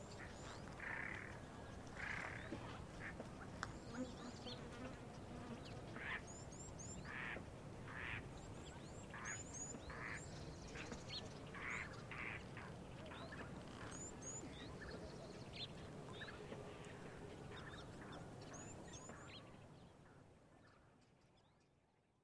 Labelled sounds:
Chestnut-bellied Starling (Lamprotornis pulcher)
- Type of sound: song
- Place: Kollo, Tillabéri Region, Niger
- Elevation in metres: 240
- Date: 2018-12-09 09:30
- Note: One bird singing from the top of a palm tree